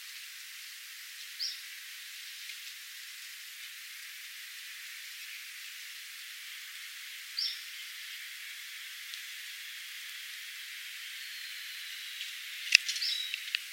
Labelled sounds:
Common Chiffchaff (Phylloscopus collybita)
- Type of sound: call
- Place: Montjuïc Park, Barcelona, Catalunya, Spain
- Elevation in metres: 70
- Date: 2016-12-11 10:09
- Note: Those days there was a Phylloscopus humei in the area, and I recorded a call of another different Phylloscopus I am not used to listen to. Could it be Phylloscopus collybita abietinus?